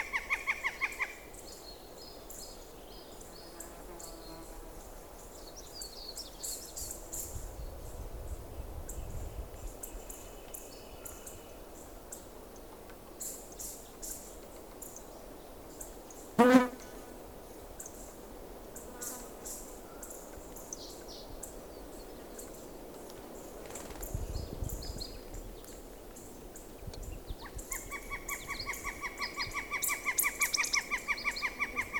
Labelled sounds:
Northern Flicker (Colaptes auratus)
- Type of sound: song